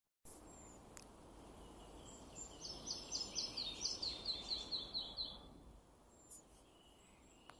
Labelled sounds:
Red-breasted Flycatcher (Ficedula parva)
- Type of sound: song
- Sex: male
- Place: Rydskogen, Linköping Municipality, Östergötlands län, Sweden
- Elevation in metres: 70
- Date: 2020-06-02 14:45